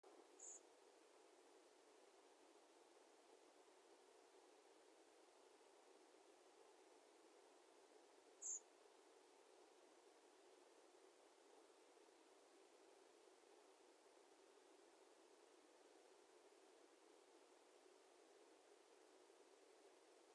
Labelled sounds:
Common Blackbird (Turdus merula)
- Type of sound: call
- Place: Augsburg, Siebenbrunn, wagu.wis, Germany
- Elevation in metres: 500
- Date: 2016-12-03
- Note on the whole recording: "srii call & call" -- at the edge of mixed forest at a large meadow (mainly agriculturally unused) - sound was trapped